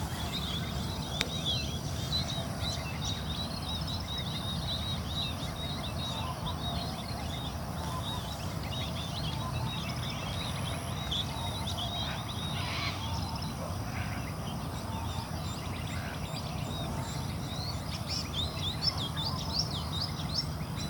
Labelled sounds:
Chestnut-breasted Mannikin (Lonchura castaneothorax)
- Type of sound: song
- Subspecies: castaneothorax
- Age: adult, juvenile
- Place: Charles Darwin University, Darwin Municipality, Northern Territory, Australia
- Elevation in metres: 10
- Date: 2021-04-22 07:14
- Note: faint tinkling vocalisations, hard to discern